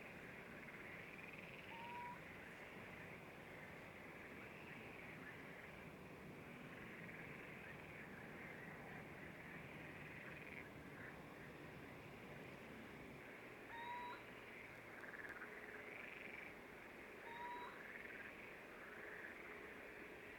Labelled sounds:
Little Owl (Athene noctua)
- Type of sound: song